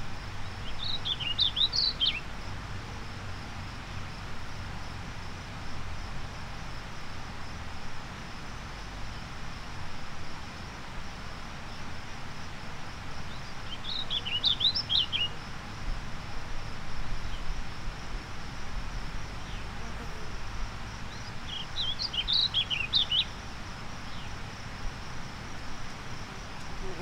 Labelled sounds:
Warbling Vireo (Vireo gilvus)
- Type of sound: song